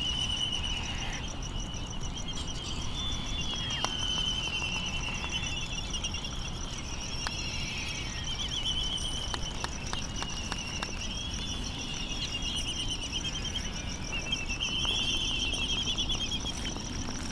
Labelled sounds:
Laysan Albatross (Phoebastria immutabilis)